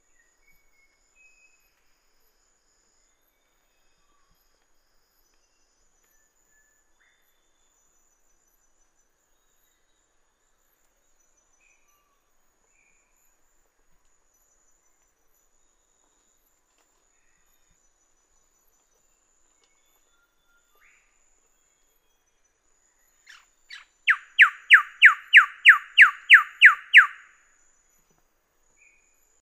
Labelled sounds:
Wilson's Bird-of-paradise (Diphyllodes respublica)
- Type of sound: song?